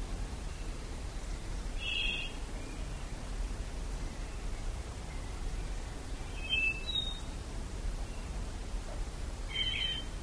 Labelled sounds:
Plumbeous Tyrant (Knipolegus cabanisi)
- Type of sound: song